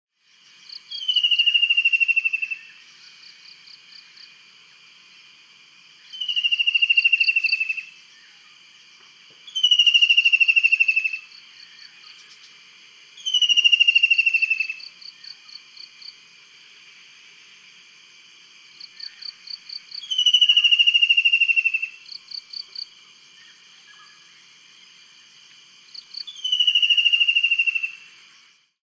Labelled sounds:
White-throated Kingfisher (Halcyon smyrnensis)